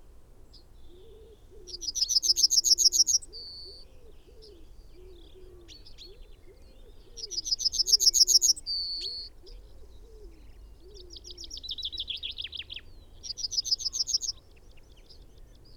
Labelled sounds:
Yellowhammer (Emberiza citrinella)